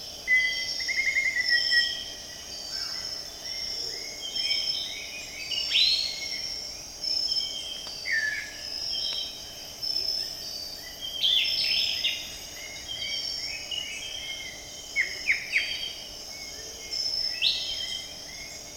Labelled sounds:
Lawrence's Thrush (Turdus lawrencii)